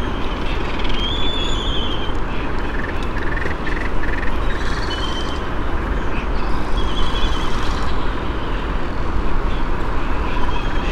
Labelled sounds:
Great Frigatebird (Fregata minor)